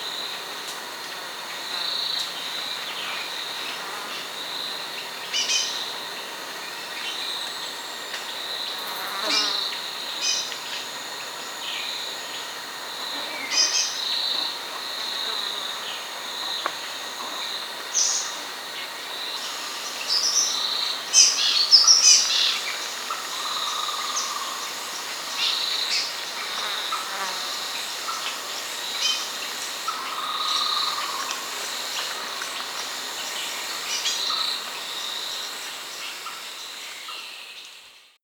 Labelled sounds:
White-bellied Erpornis (Erpornis zantholeuca)